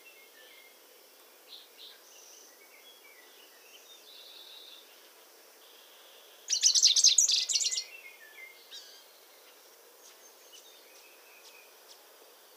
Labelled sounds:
Rufous-crowned Sparrow (Aimophila ruficeps)
- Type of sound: song